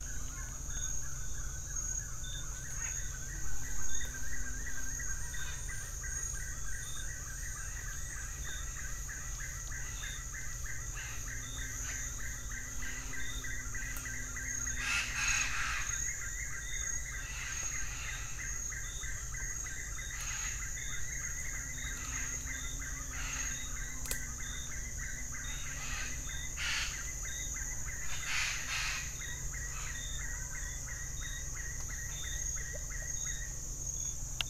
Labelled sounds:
Black-fronted Nunbird (Monasa nigrifrons)
- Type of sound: song
- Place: Chiroisla, Orellana, Ecuador
- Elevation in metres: 220
- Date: 2014-08-06 08:00